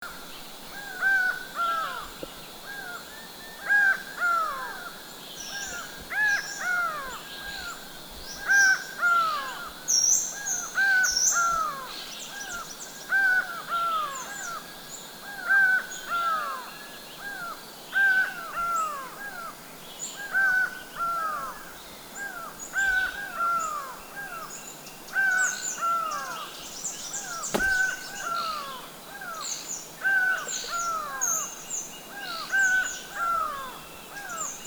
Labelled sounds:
Laughing Falcon (Herpetotheres cachinnans)
- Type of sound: song
- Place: Itanagra, Bahia, Brazil
- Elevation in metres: 50
- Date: 2014-03-25 06:00